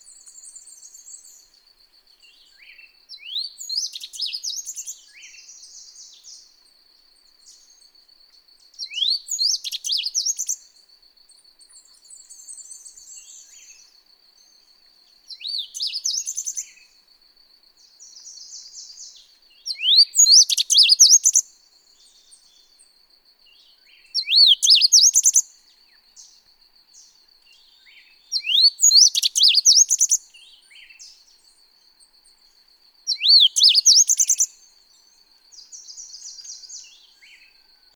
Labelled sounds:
Tricolored Brushfinch (Atlapetes tricolor)
- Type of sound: song